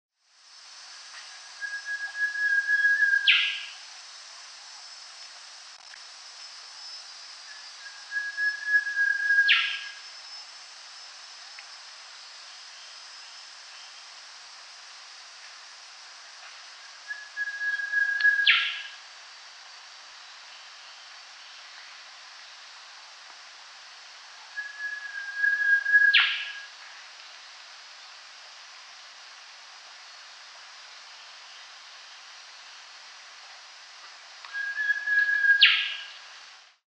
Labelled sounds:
Mangrove Whistler (Pachycephala cinerea)
- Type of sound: song
- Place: Kalatang, South Andaman County, Andaman and Nicobar Islands, India
- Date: 2017-04-24 9:00